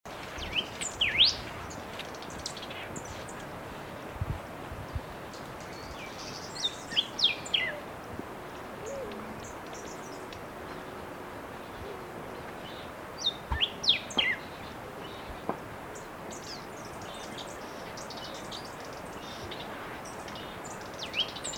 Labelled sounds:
Golden-billed Saltator (Saltator aurantiirostris)
- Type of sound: song
- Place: Bosque Cachil, Peru
- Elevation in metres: 2500
- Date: 2010-07-17 07:00